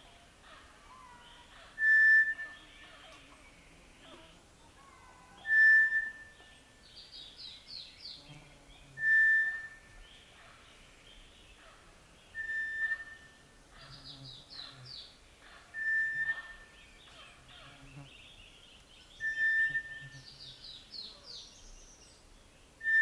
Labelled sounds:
Cinereous Tinamou (Crypturellus cinereus)
- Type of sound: song